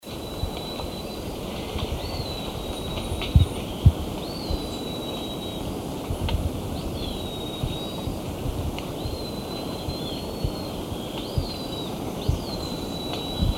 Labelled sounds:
Sickle-winged Guan (Chamaepetes goudotii)
- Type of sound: call
- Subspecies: fagani
- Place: Carchi: Chilma, Ecuador
- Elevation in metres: 2190
- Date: 2002-07-18 07:25